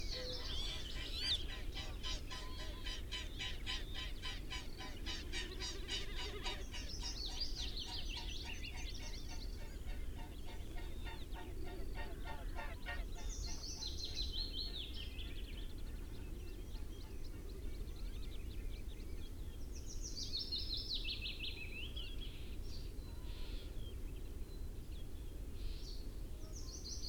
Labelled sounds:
Mute Swan (Cygnus olor)
- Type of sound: wing beats
- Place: Argyll and Bute, Scotland, United Kingdom
- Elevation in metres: 0
- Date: 2018-05-25 05:58